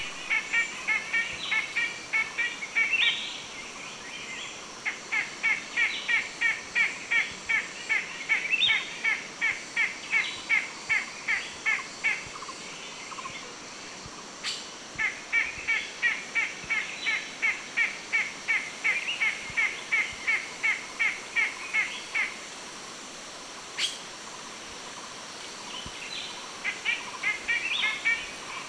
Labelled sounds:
White-throated Bulbul (Alophoixus flaveolus)
- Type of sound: call
- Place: Tambon Mae Tho, Amphoe Mueang Tak, Chang Wat Tak, Thailand
- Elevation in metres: 950
- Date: 2014-03-08 09:15
- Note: Two birds along steep trail to Ton Krabak Yai, through tall primary forest with bamboo